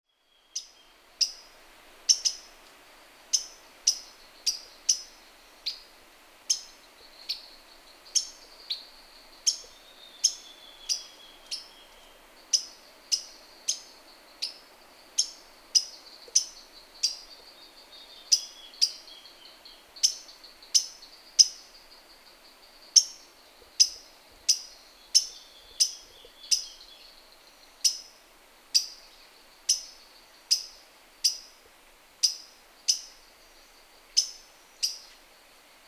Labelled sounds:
Rufous-breasted Leaftosser (Sclerurus scansor)
- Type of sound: chamado
- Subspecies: cearensis
- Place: Parque das Trilhas, Brazil
- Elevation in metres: 880
- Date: 2019-03-12 10:25